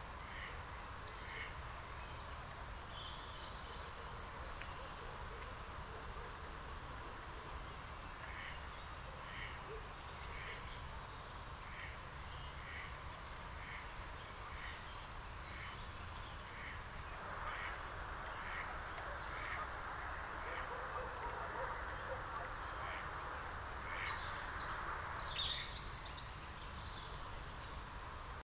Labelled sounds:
Dunnock (Prunella modularis)
- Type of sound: song